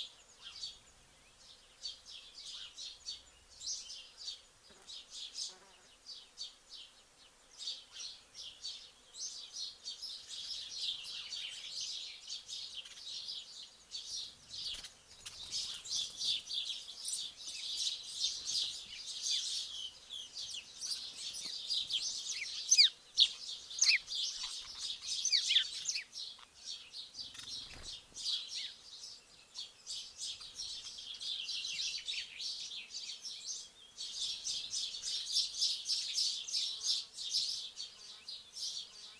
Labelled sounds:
House Sparrow (Passer domesticus)